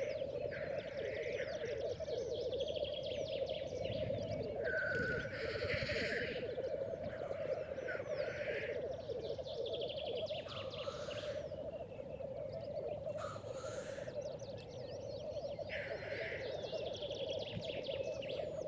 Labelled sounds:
Black Grouse (Lyrurus tetrix)
- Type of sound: ‘rookooing’ and hissing plus wing flapping